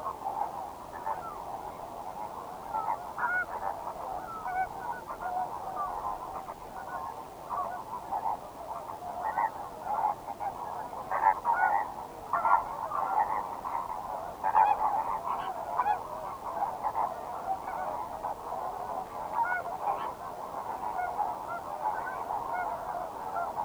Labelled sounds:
Greater Flamingo (Phoenicopterus roseus)
- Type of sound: call